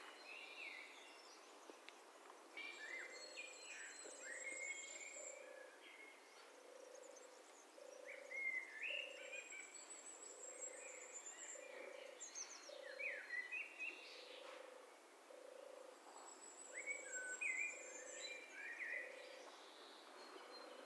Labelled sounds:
European Turtle Dove (Streptopelia turtur)
- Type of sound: song